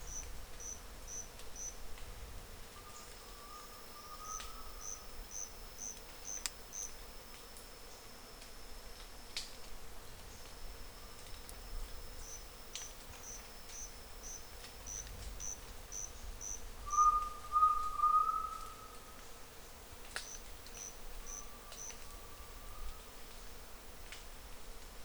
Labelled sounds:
Undulated Tinamou (Crypturellus undulatus)
- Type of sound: song